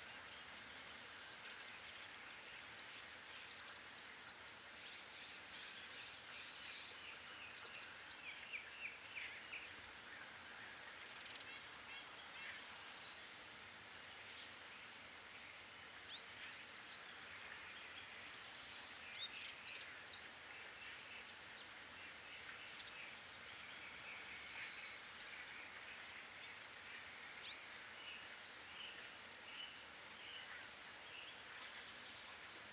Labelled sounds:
Orange-crowned Warbler (Leiothlypis celata)
- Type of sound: call